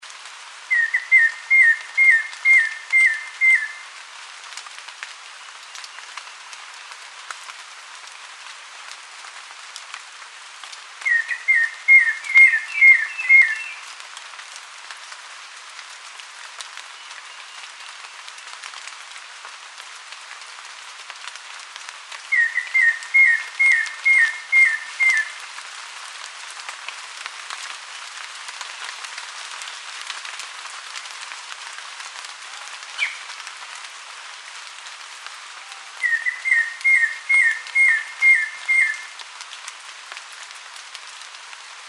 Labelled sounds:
White-shouldered Antbird (Percnostola melanoceps)
- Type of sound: song
- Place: Shiripuno Amazon Lodge, Huaorani reserve, border of Orellana and Pastaza, Ecuador
- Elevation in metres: 220
- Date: 2007-05-10 09:34